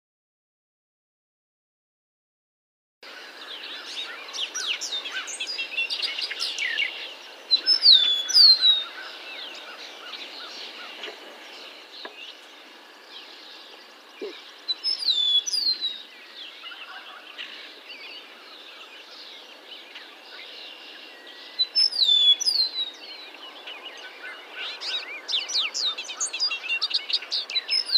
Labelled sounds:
Eastern Meadowlark (Sturnella magna)
- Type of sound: call, song
- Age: adult
- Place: Busti (near Ashville), Chautauqua County, New York, United States
- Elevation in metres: 480
- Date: 2022-06-05 06:30
- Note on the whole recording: High pass Filter used @ 250 hZ. Background Species: House Sparrow, Domestic Turkey, Bobolink, Red-winged Blackbird, American Crow Habitat: